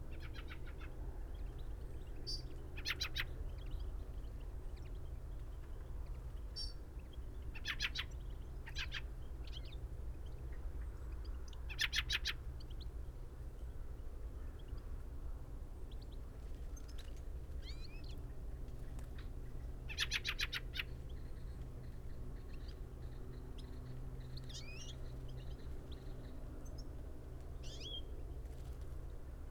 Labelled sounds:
Fieldfare (Turdus pilaris)
- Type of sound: call, flight call
- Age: adult
- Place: Ryedale District (near West Lutton), North Yorkshire, England, United Kingdom
- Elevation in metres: 100
- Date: 2020-11-20 08:00